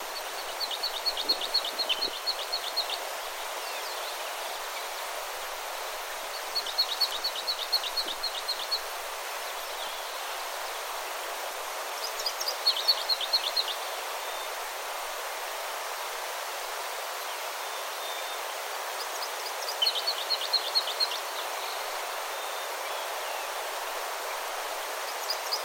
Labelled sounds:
Red Crossbill (Loxia curvirostra)
- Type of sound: song
- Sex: male
- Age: adult
- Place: Bend, Deschutes County, Oregon, United States
- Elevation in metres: 1100
- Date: 2021-06-13 19:00
- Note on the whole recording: Recorded with Voice Record Pro on iPhone7, normalized to -3dB, filtered to remove obnoxious wind noise, and converted to mp3. Beginning and end trimmed to remove noises by the recordist. Male (red) was singing from the top of a Ponderosa pine in the Rooster Rock burn (area burned 10 years ago)